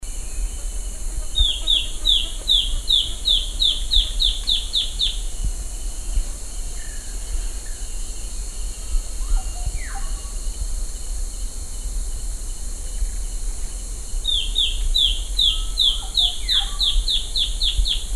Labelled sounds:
Bare-crowned Antbird (Gymnocichla nudiceps)
- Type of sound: song
- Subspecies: sanctamartae
- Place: RNA El Paujil, Serrania de las Quinchas, Santander, Colombia
- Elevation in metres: 200
- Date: 2007-06-11 08:55
- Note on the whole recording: in response to tape